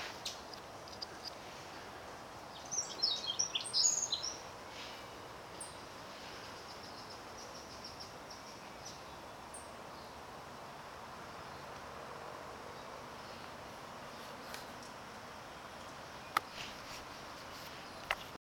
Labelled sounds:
Rufous-browed Wren (Troglodytes rufociliatus)
- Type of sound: song